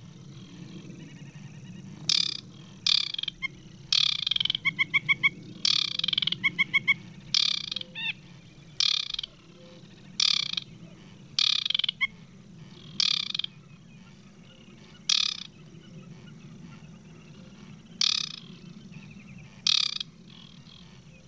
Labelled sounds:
Aquatic Warbler (Acrocephalus paludicola)
- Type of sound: song